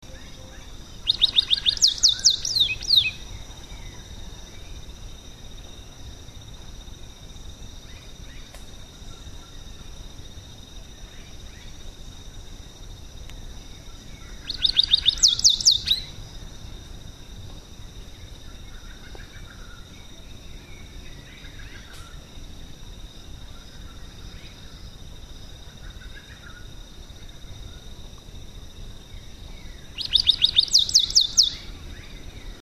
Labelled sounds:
African Pied Wagtail (Motacilla aguimp)
- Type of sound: call, song
- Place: Kakamega Forest Reserve, Kenya
- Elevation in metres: 1600
- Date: 2012-04-08
- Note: On the edge of rainforest